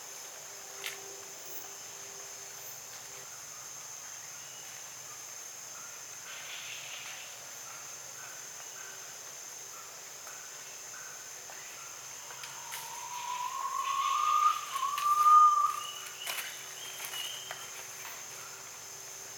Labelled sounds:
Sulawesi Pitta (Erythropitta celebensis)
- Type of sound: call